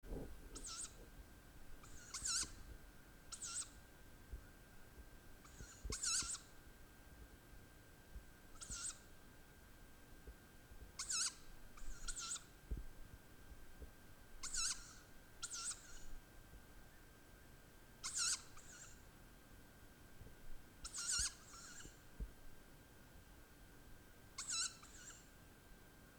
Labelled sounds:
Tawny Owl (Strix aluco)
- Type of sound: begging call
- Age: juvenile
- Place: Uppsala, Uppsala län, Sweden
- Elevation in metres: 10
- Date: 2020-04-26 22:00
- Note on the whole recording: 4 owlets